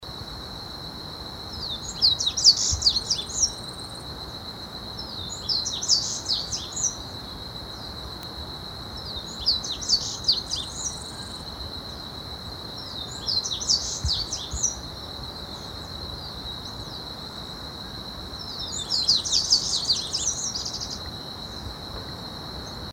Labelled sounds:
Yellow-bellied Seedeater (Sporophila nigricollis)
- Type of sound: song
- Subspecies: olivacea
- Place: Imbabura: Hda La Florida, Ecuador
- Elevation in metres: 2000
- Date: 1994-03-27